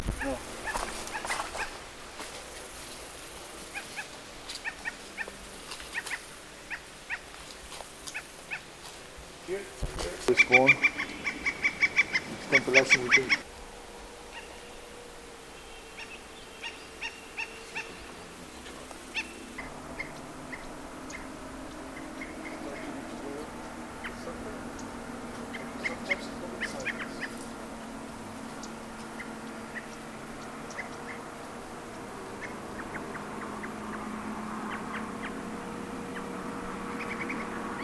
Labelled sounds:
Andean Flicker (Colaptes rupicola)
- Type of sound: call, song
- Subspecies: cinereicapillus
- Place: Abra El Gavilan, Cajamarca, Peru
- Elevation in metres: 3100
- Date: 2014-05-15 11:30
- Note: Several birds here at a roadside pull off